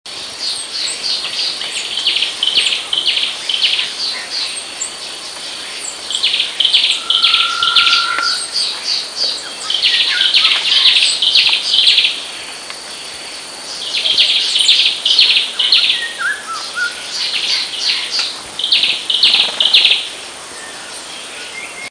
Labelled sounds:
Mountain Masked Apalis (Apalis personata)
- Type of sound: song
- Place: Uganda Ruhija, Bwindi Impenetrable Forest, Kisoro, Western Region, Uganda
- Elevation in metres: 2400
- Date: 2012-09-10 09:30